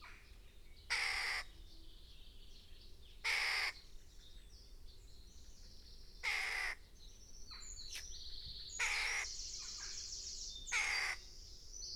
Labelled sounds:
Western Jackdaw (Coloeus monedula)
- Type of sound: call